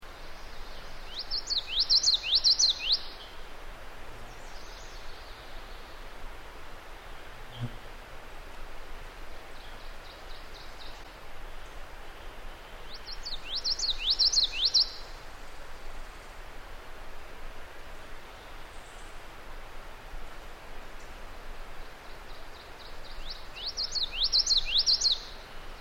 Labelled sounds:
Common Yellowthroat (Geothlypis trichas)
- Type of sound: song
- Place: Yale-Meyers Forest, Union, Tolland County, Connecticut, United States
- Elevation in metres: 240
- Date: 2014-06-08 19:00